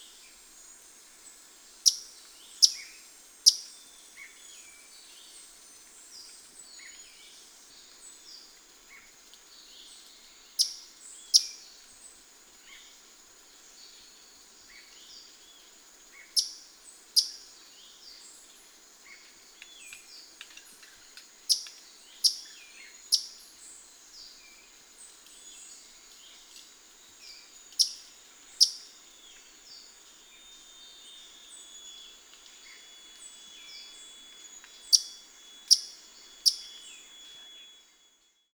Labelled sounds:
Zimmer's Flatbill (Tolmomyias assimilis)
- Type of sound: call